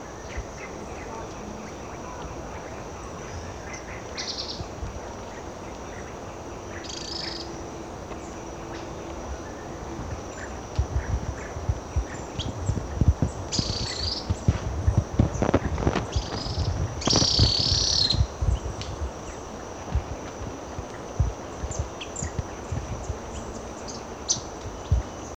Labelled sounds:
Ecuadorian Tyrannulet (Phylloscartes gualaquizae)